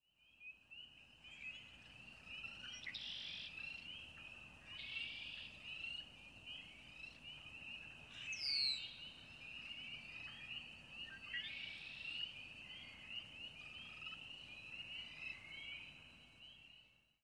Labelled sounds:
Red-winged Blackbird (Agelaius phoeniceus)
- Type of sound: alarm call, song
- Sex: male
- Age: adult
- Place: Rimouski, Rimouski-Neigette, Quebec, Canada
- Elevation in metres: 0
- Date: 2020-06-15 19:00